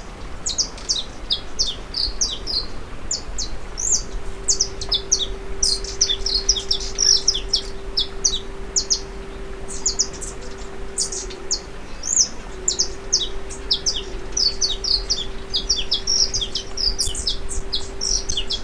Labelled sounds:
Saffron Finch (Sicalis flaveola)
- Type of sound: song